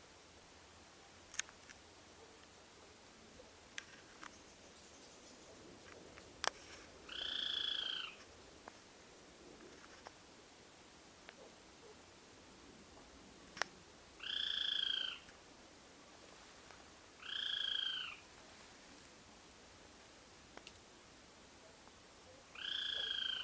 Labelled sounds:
Pale-bellied Tapaculo (Scytalopus griseicollis)
- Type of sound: song
- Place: Sopó, Cundinamarca, Colombia
- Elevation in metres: 2900
- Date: 2015-01-20 07:30